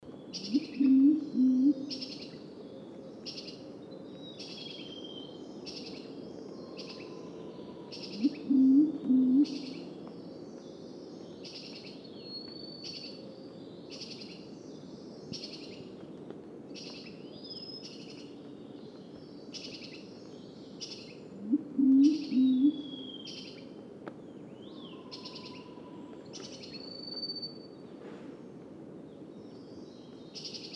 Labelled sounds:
Dark-backed Imperial Pigeon (Ducula lacernulata)
- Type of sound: song
- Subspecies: williami
- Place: Mt Ijen access road, Kabupaten Banyuwangi, Jawa Timur, Indonesia
- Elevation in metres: 1700
- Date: 2019-02-20 07:02